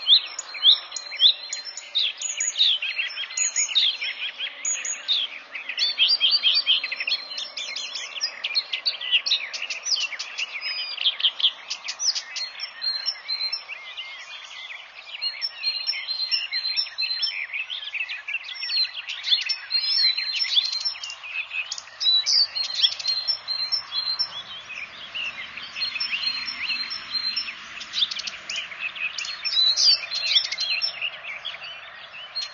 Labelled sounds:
Blyth's Reed Warbler (Acrocephalus dumetorum)